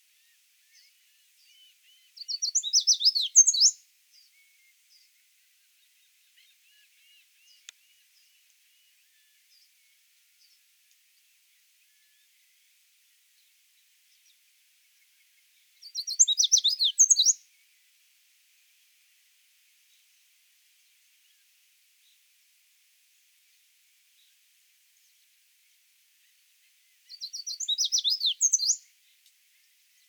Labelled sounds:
Mangrove Warbler (Setophaga petechia)
- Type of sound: song